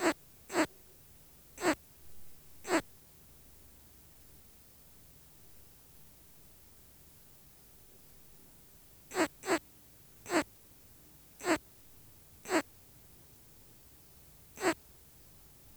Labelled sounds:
Poecilimon luschani
- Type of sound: calling song